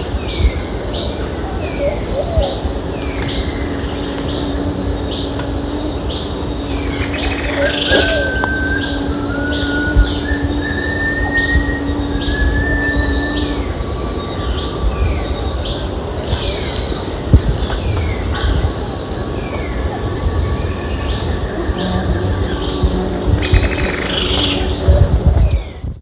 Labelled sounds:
Rusty-winged Antwren (Herpsilochmus frater)
- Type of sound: song